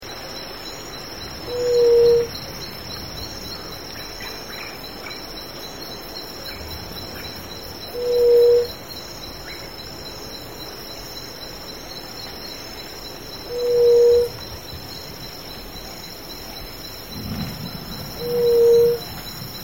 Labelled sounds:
Grey-fronted Dove (Leptotila rufaxilla)
- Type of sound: song
- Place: Bolivia Buena Vista, Santa Cruz, Bolivia
- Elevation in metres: 325
- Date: 1994-12-08 8:00